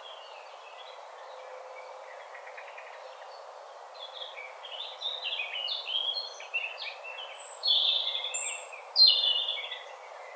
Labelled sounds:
European Robin (Erithacus rubecula)
- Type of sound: song